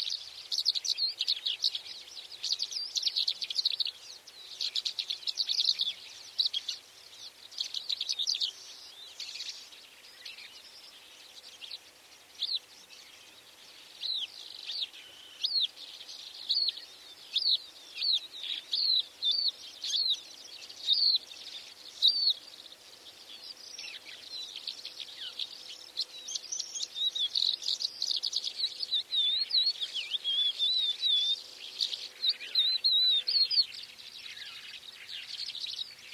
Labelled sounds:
Mediterranean Short-toed Lark (Alaudala rufescens)
- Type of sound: song